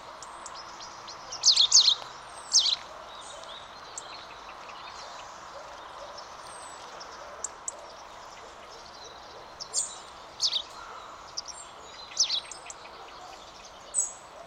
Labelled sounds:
White Wagtail (Motacilla alba)
- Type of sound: call